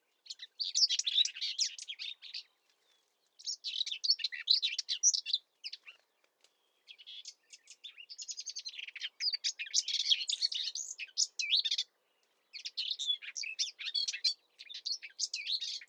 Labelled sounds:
Common Whitethroat (Curruca communis)